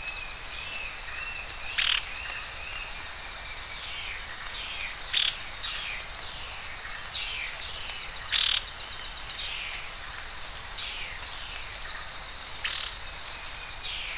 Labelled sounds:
Bahia Spinetail (Synallaxis cinerea)
- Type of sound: call